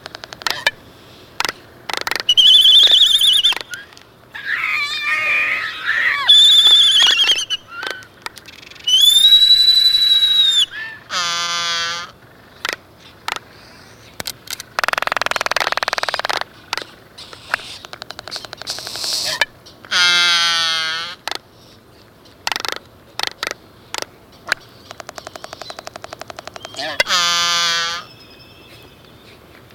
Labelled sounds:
Laysan Albatross (Phoebastria immutabilis)